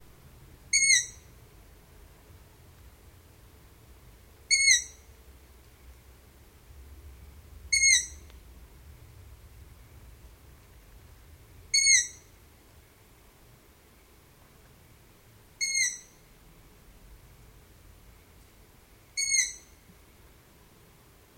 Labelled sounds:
Long-eared Owl (Asio otus)
- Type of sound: begging call
- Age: juvenile
- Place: Lake Hughes Road, Los Angeles County, California, United States
- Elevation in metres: 600
- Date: 2016-05-20 20:15
- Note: Fledgling begging calls recorded about 20 minutes after sunset. There were four fledglings but on this recording it appears that only one was vocalizing. All four birds had fledged. Recorded in thick trees along a riparian corridor with an active creek. Equipment: Sony PCM-M10, Sennheiser ME62, and a Telinga 22 inch parabola. Modifications to the file: None